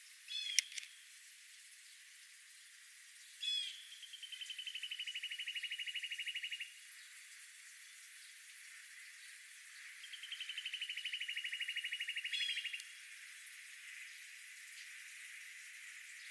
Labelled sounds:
Northern Cardinal (Cardinalis cardinalis)
- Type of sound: song
- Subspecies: cardinalis
- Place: Rahway, Union County, New Jersey, United States
- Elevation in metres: 10
- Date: 2019-04-17 08:00
- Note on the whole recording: Descending trill